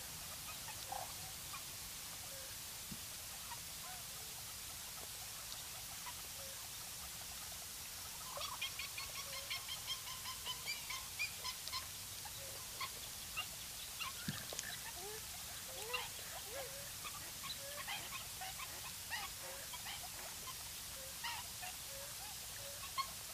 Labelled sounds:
Black-winged Stilt (Himantopus himantopus)
- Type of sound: call